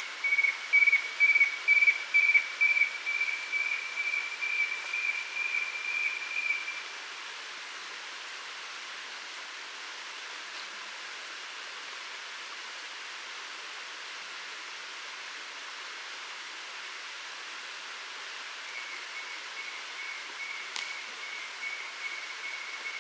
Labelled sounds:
Eared Quetzal (Euptilotis neoxenus)
- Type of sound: song